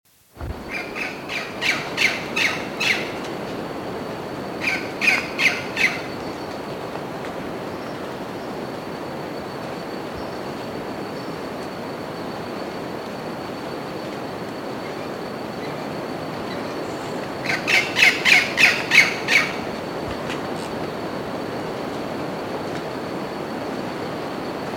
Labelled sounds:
Scaly-naped Amazon (Amazona mercenarius)
- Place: PNN Picachos, río Pato cuenca alta, Colombia
- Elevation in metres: 1300
- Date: 1997-11-01